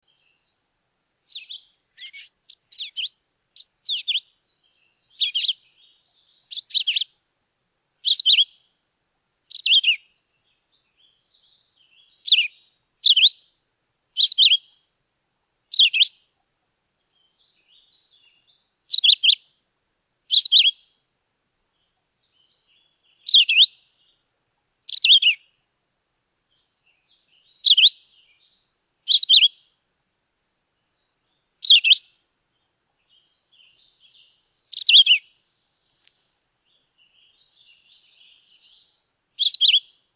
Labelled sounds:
Philadelphia Vireo (Vireo philadelphicus)
- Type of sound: song
- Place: Pink Mountain Road, British Columbia, Canada
- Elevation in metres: 1100
- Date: 2014-06-01 09:00
- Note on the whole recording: song from the same bird as in XC189419 a few minutes after playback